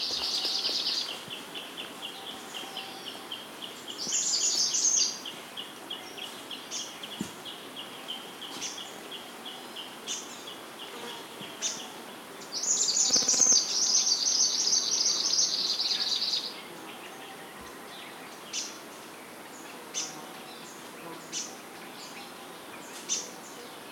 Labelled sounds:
Northern Double-collared Sunbird (Cinnyris reichenowi)
- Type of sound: song